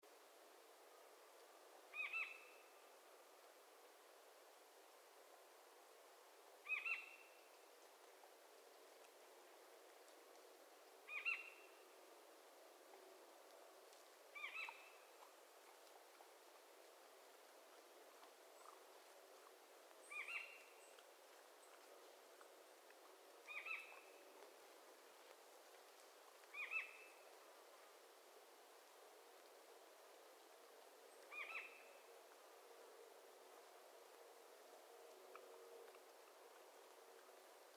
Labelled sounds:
Eurasian Golden Oriole (Oriolus oriolus)
- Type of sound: call
- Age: juvenile
- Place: Walheim, Baden-Württemberg, Germany
- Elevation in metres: 260
- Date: 2012-08-01
- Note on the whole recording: Lonesome caller in the midday heat of a summer day, high up in treetop. Mixed forest